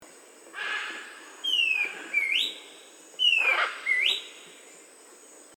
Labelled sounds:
Varzea Schiffornis (Schiffornis major)
- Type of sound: call?
- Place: Brazil Cristalino Jungle Lodge, MT, Brazil
- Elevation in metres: 250
- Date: 2009-09-07 08:30